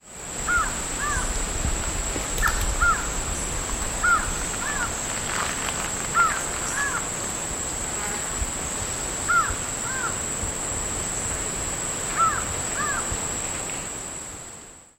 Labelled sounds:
Northern Slaty Antshrike (Thamnophilus punctatus)
- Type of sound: call
- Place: Rio Grande forest reserve, Bolívar, Venezuela
- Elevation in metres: 160
- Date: 2009-03-15 00:00